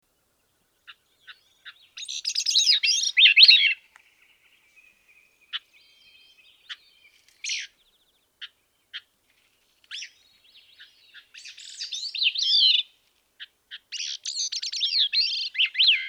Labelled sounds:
Grey-cheeked Thrush (Catharus minimus)
- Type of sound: song
- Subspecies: aliciae
- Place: Snake River, Teller Highway, Nome Census Area, Alaska, United States
- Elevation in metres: 10
- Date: 2013-06-03 00:45
- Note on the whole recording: natural vocalization; song from a bird perched near the top of a 2m tall willow in a dense willow carr surrounded by tundra